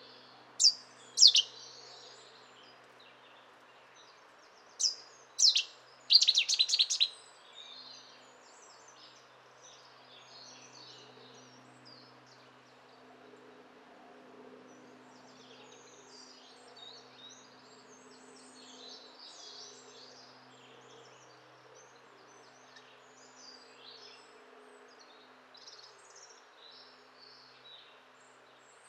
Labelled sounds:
Cetti's Warbler (Cettia cetti)
- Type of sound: song